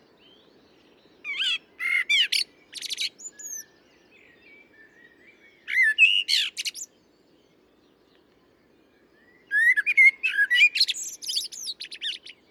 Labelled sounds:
Common Blackbird (Turdus merula)
- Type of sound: song